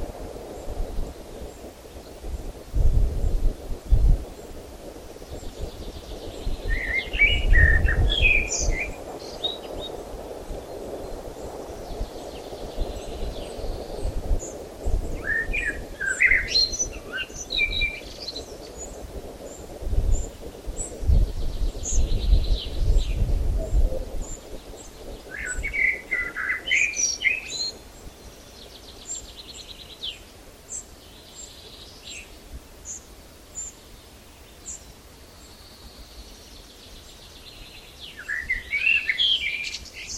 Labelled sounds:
Common Blackbird (Turdus merula)
- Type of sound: song